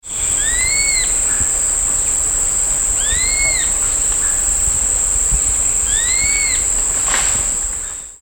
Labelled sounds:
Chestnut-capped Puffbird (Bucco macrodactylus)
- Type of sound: song?
- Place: Islandia, across Amazon River from Otorongo Lodge, Loreto, Peru
- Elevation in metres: 85
- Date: 2011-08-07 10:12
- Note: After human imitation. One of pair in Cecropia forest on river island